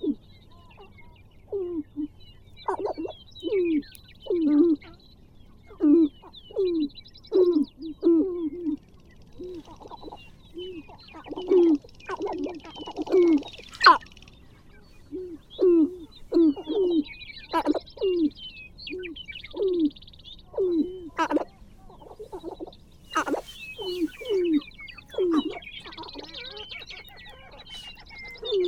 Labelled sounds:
Sharp-tailed Grouse (Tympanuchus phasianellus)
- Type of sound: lekking